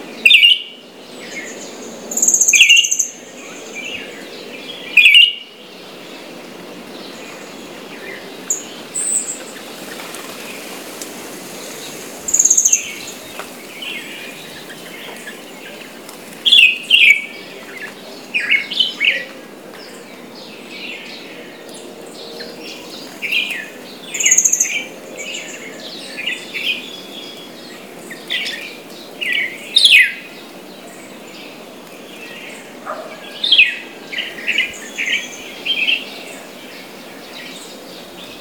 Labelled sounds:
Red-whiskered Bulbul (Pycnonotus jocosus)